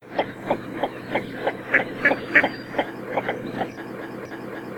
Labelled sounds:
Northern Shoveler (Spatula clypeata)
- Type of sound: call
- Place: Jätevedenpuhdistamo, Ylivieska, Northern Ostrobothnia, Finland
- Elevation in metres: 60
- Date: 2012-06-07 07:00